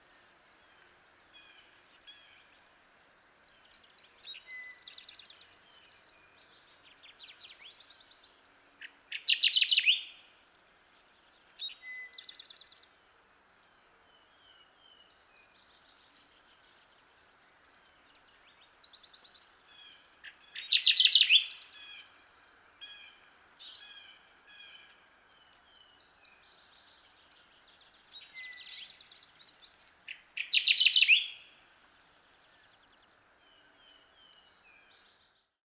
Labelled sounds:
Kirtland's Warbler (Setophaga kirtlandii)
- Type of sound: song